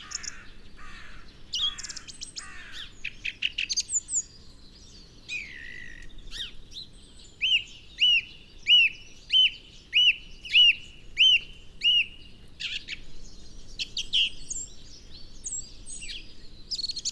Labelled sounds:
Song Thrush (Turdus philomelos)
- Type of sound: song